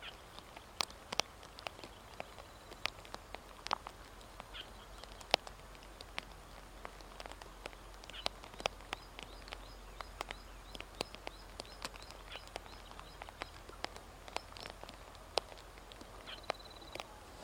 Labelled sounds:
Australian Reed Warbler (Acrocephalus australis)
- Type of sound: call
- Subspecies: sumbae
- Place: New Britain, West New Britain Province, Papua New Guinea
- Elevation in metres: 30
- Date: 2019-09-15 16:30
- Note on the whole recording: Not sure which taxon is here, maybe sumbae? Quite where it is best placed is also open to question